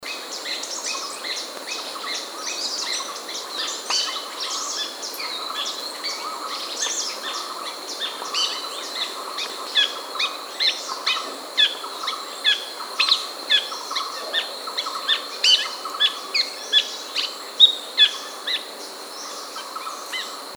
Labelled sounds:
Ashy Drongo (Dicrurus leucophaeus)
- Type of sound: call
- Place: east of Ho Tuyen Lam Lake, Dalat Plateau, Lam Ha District, Lâm Đồng, Vietnam
- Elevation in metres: 1500
- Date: 2014-03-04 15:09